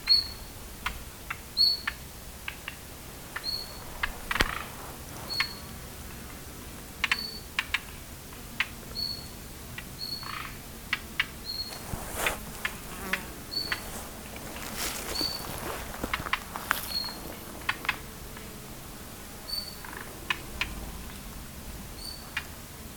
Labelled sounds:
Thrush Nightingale (Luscinia luscinia)
- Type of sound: call